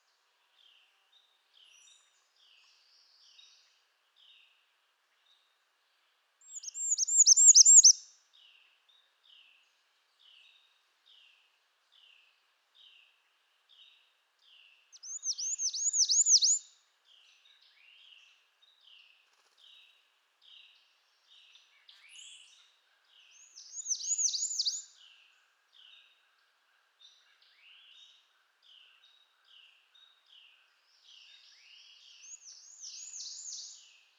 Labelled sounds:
American Redstart (Setophaga ruticilla)
- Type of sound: song